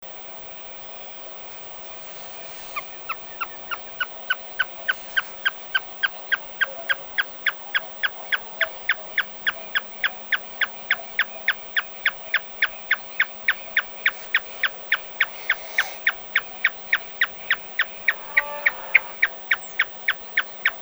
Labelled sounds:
Marsh Tapaculo (Scytalopus iraiensis)
- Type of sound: song
- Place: 15 km east of São Jose dos Pinhais, Paraná, Brazil
- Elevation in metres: 900
- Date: 2013-08-03 07:30